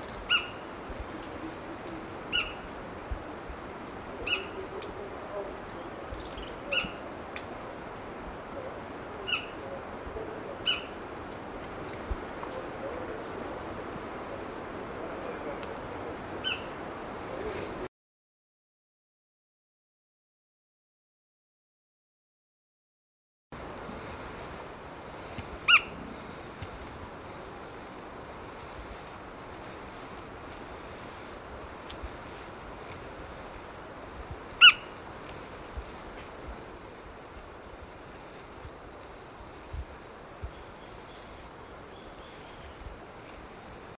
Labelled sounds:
Unicolored Tapaculo (Scytalopus unicolor)
- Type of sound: call